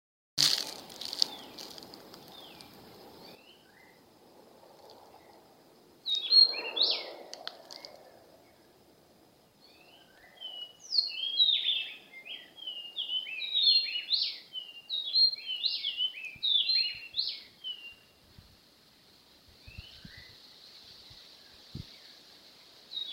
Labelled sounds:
Spot-breasted Wren (Pheugopedius maculipectus)
- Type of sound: song
- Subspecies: canobrunneus
- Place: Leona Vicario, Benito Juárez, Quintana Roo, Mexico
- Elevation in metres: 10
- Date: 2015-04-18 17:00